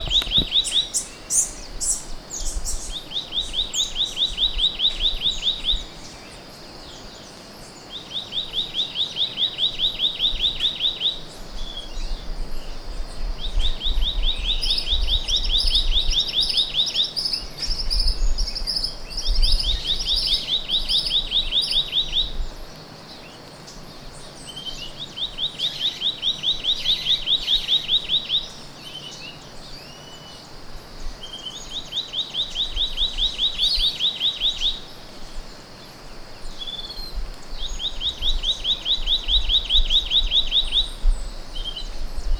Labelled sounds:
Scrub Greenlet (Hylophilus flavipes)
- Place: La Piñuela, Cocorná, Antioquia, Colombia
- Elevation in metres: 1100
- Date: 2023-01-11 10:00